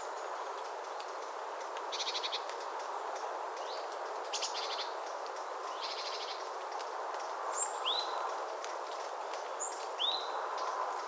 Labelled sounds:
Great Tit (Parus major)
- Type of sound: call